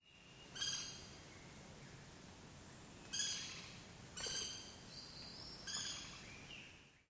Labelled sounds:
Red-headed Flameback (Chrysocolaptes erythrocephalus)
- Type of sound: call
- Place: Puerto Princesa Subterranean River NP, Palawan, Philippines
- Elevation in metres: 50
- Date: 2016-04-02 09:46